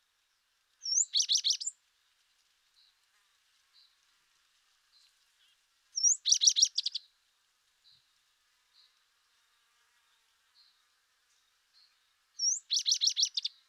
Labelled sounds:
Oaxaca Sparrow (Aimophila notosticta)
- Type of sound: song
- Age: adult
- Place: San Augustin Etla, camino al bosque, Mexico
- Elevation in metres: 1900
- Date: 2020-08-18 09:30